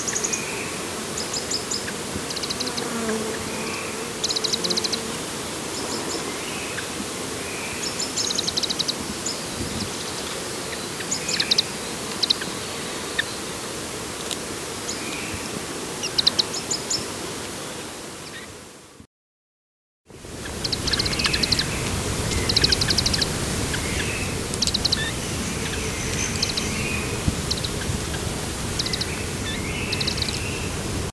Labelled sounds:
Brown-throated Fulvetta (Fulvetta ludlowi)
- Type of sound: call